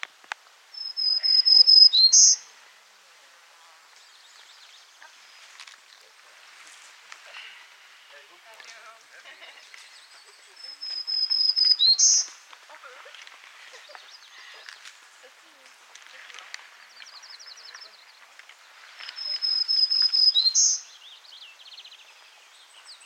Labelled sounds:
Black-throated Green Warbler (Setophaga virens)
- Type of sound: song
- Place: La Haute-Gaspésie (near Sainte-Anne-des-Monts--Tourelle), Gaspésie--Îles-de-la-Madeleine, Québec, Canada
- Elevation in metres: 200
- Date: 2023-06-17 10:00